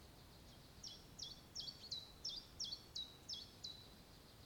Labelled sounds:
Common Chiffchaff (Phylloscopus collybita)
- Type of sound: song
- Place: Gmina Góra (near Chróścina), górowski, Dolnośląskie, Poland
- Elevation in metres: 80
- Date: 2021-04-01 16:01